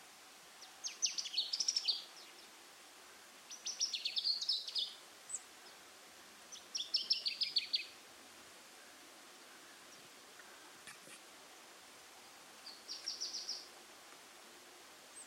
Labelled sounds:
Brown Woodland Warbler (Phylloscopus umbrovirens)
- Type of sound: song
- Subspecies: yemenensis
- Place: Abha, Aseer Province, Saudi Arabia
- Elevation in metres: 2700
- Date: 2020-01-11 07:30